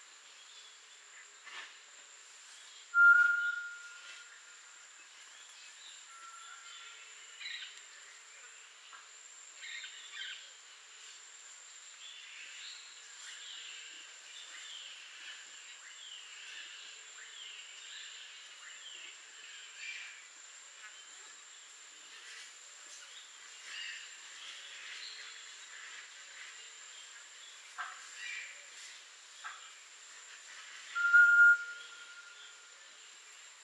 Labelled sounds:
Thicket Tinamou (Crypturellus cinnamomeus)
- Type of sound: song